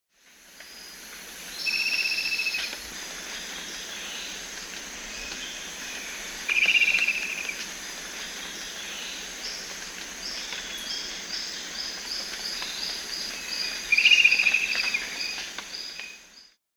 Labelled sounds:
Spot-crowned Antvireo (Dysithamnus puncticeps)
- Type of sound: begging call, begging calls
- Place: Esmeraldas: Playa de Oro, village and vicinity, Río Santiago, Ecuador
- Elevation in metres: 260
- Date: 1997-09-15